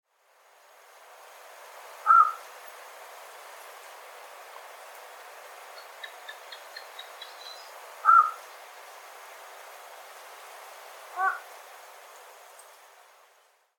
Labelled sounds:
Nankeen Night Heron (Nycticorax caledonicus)
- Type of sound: call
- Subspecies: manillensis
- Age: adult
- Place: Mataking Island, Sabah, Malaysia
- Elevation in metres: 10
- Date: 2023-09-21 03:30